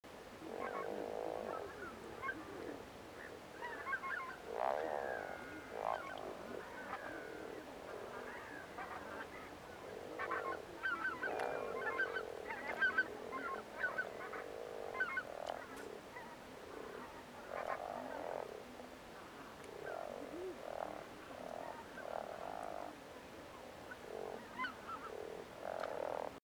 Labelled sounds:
Greater White-fronted Goose (Anser albifrons)
- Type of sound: call
- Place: Popowo Koscielne, Poland
- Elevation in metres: 54
- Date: 2012-03-24 11:00